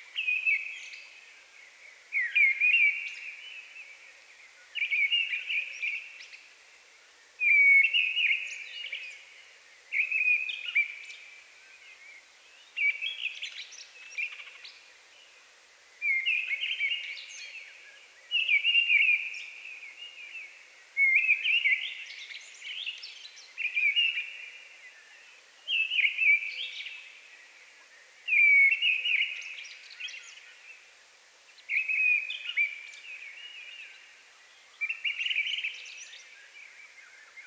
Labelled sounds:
Mistle Thrush (Turdus viscivorus)
- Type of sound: song